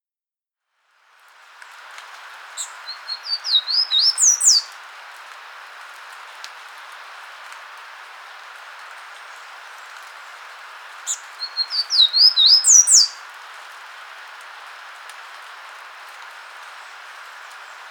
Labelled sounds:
Golden-crowned Warbler (Basileuterus culicivorus)
- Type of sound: song
- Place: Guarau, Peruibe, Sao Paulo, Brazil
- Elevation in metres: 10
- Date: 2019-10-03 06:40